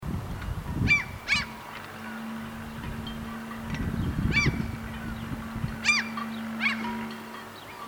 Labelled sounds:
Common Gull (Larus canus)
- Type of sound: call
- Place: Tarbert, Argyll and Bute, Scotland, United Kingdom
- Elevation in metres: 10
- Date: 2012-06-29 07:00